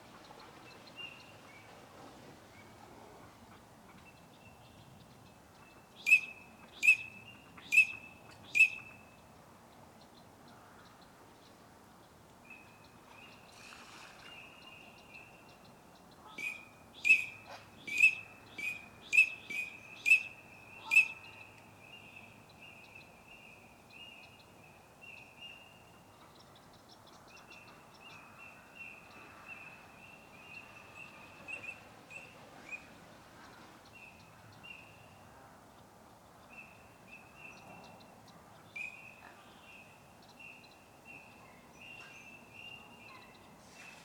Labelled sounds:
Eurasian Teal (Anas crecca)
- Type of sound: call